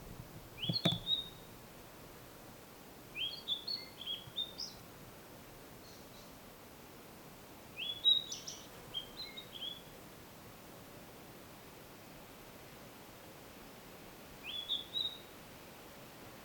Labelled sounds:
Green-backed Flycatcher (Ficedula elisae)
- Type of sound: song
- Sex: male
- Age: adult
- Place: 小龙门国家森林公园, Beijing, China
- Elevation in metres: 1200
- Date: 2022-06-05 15:30